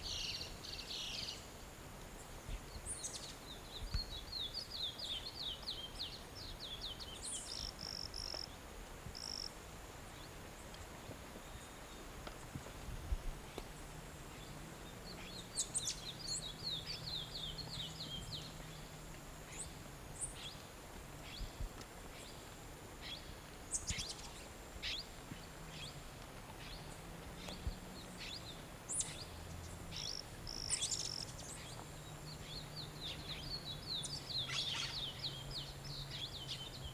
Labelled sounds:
Thick-billed Seed Finch (Sporophila funerea)
- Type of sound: song